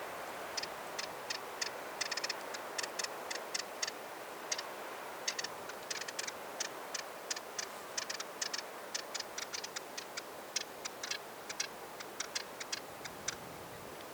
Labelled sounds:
Tristram's Warbler (Curruca deserticola)
- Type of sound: call
- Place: Douz, Kebili, Tunisia
- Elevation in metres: 50
- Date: 2016-02-14 12:35
- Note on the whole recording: 2 birds calling. High-pass filtered (1000Hz, 6dB)